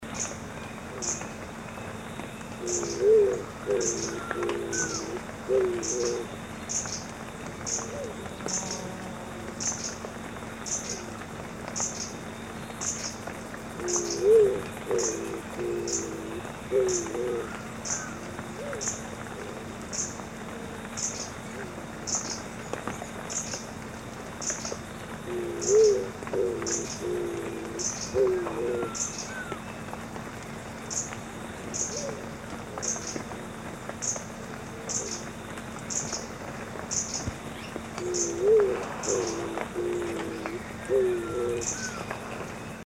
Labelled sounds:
Eared Dove (Zenaida auriculata)
- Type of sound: song
- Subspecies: hypoleuca
- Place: Azuay: upper Yunguilla Valley, Ecuador
- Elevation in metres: 1750
- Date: 1999-05-02 18:00